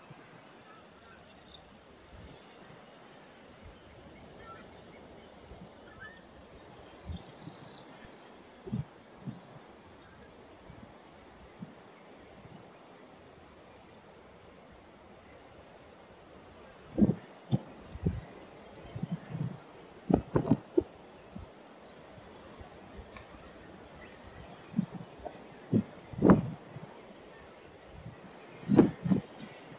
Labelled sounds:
Straneck's Tyrannulet (Serpophaga griseicapilla)
- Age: adult
- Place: Rincón de los Ciervos, Departamento de Artigas, Uruguay
- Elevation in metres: 60
- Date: 2021-08-19 16:00